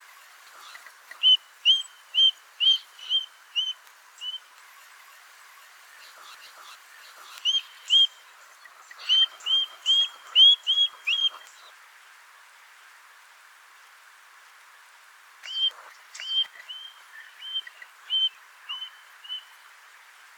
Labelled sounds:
Western Osprey (Pandion haliaetus)
- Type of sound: courtship calls
- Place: Orbetello lagoon, Orbetello, Italy
- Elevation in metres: 0
- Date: 2010-03-27 11:00
- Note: 'fish flight' near the nest